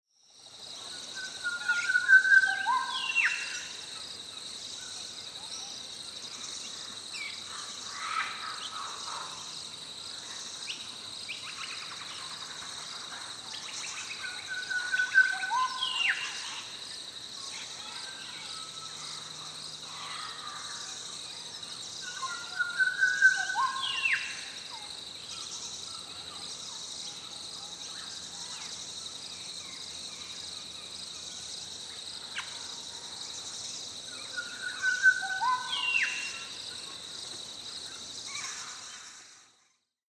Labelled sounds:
Grey Shrikethrush (Colluricincla harmonica)
- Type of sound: song
- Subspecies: harmonica
- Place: Koombooloomba, Tablelands Regional, Queensland, Australia
- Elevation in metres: 700
- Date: 2020-01-19 08:30